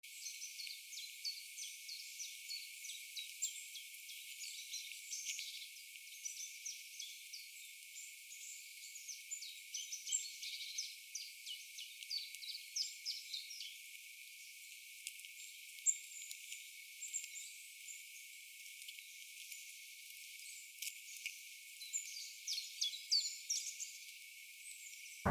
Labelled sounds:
Common Chiffchaff (Phylloscopus collybita)
- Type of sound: song, autumn song
- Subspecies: abietinus
- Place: Cheboksary, gorod Cheboksary, Республика Чувашская - Чувашия, Russian Federation
- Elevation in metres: 190
- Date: 2014-09-08 08:30